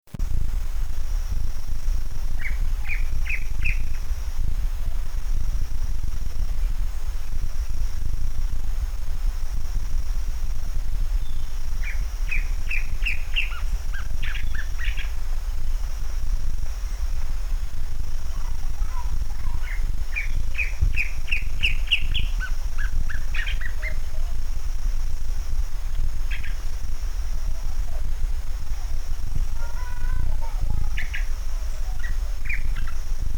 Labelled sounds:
Black Antbird (Cercomacroides serva)
- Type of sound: song
- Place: Loreto road, Napo, Ecuador
- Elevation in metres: 1200
- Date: 2006-01-15 13:55